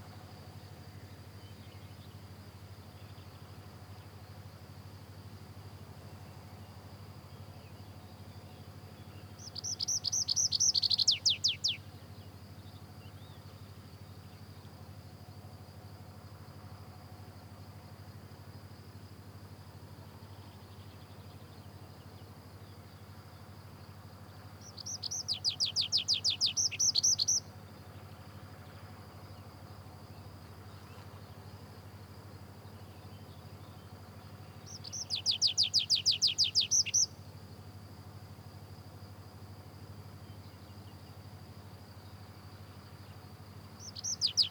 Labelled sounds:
Tree Pipit (Anthus trivialis)
- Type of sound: song